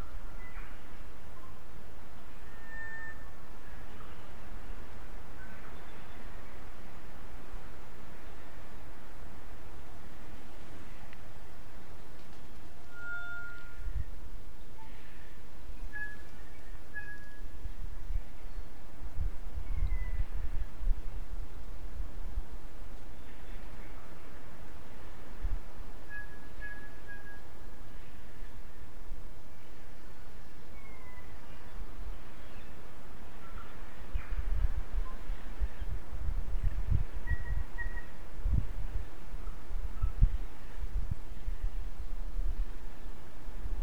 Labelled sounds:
North Island Kokako (Callaeas wilsoni)
- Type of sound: song